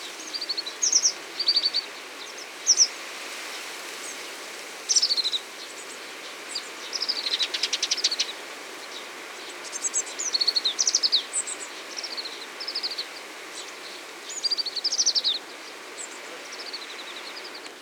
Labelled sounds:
Azure Tit (Cyanistes cyanus)
- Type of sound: call, song
- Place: Ivolginsky District, Buryatiya Republits, Russian Federation
- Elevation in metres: 500
- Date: 2019-06-24 06:00